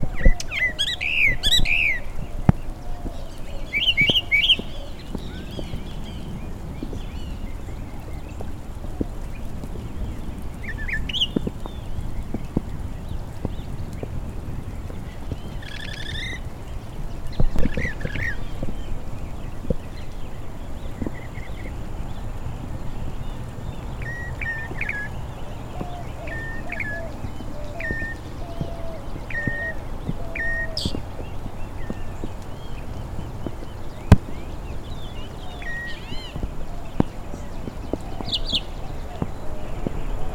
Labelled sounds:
Northern Mockingbird (Mimus polyglottos)
- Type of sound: song
- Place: Hazel Bazemore Park Hawkwatch Platform, United States
- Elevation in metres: 20
- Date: 2023-04-18 09:30
- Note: Recorded with my ZOOM H5 Handy Recorded and High pass Filter applied with Audacity. Thanks to my Guide at Nature Trip for help with the recording Nice recording quality! I hear Northern Mockingbird at beginning and throughout with Couch’s Kingbird and Great Kiskadee also present. God stuff!